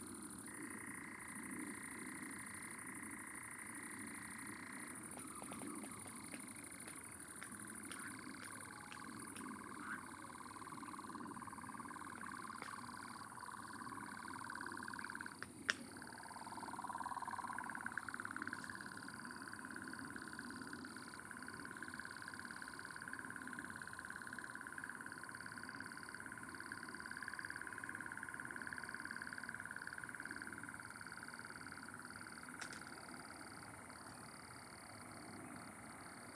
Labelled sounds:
European Nightjar (Caprimulgus europaeus)
- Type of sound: duet, song
- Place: Arrondissement de Saint-Jean-d'Angély (near Bords), Charente-Maritime, Nouvelle-Aquitaine, France
- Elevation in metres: 20
- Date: 2022-07-10 23:30